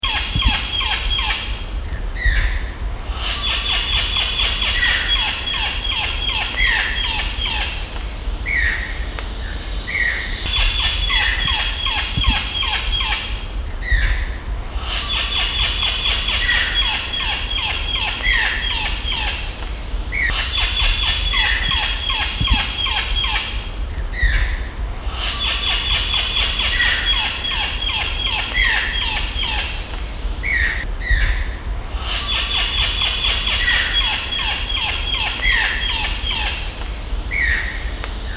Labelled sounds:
Red-fan Parrot (Deroptyus accipitrinus)
- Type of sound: call, song
- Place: Anavilhanas Archipelago, Amazonas, Brazil
- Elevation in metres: 10
- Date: 1996-11-18 08:30